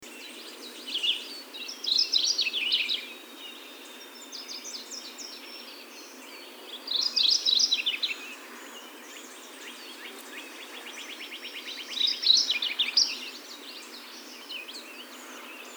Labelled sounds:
Mourning Warbler (Geothlypis philadelphia)
- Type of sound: call, song
- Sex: male
- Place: Elsen's Hill, DuPage County, Illinois, United States
- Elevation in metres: 240
- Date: 2017-05-21 07:00